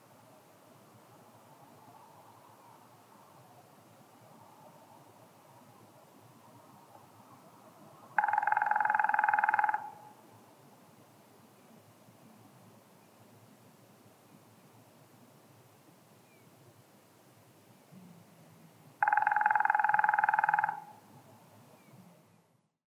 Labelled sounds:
Grey-headed Woodpecker (Picus canus)
- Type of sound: drumming